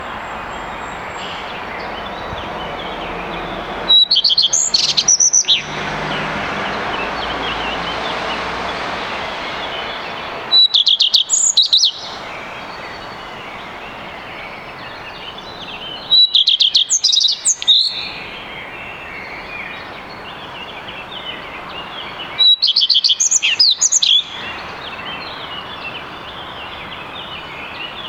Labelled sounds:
Common Redstart (Phoenicurus phoenicurus)
- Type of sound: song
- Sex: male
- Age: adult
- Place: Chalon-sur-Saône, Saône-et-Loire, Bourgogne-Franche-Comté, France
- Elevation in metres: 190
- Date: 2020-04-24 06:00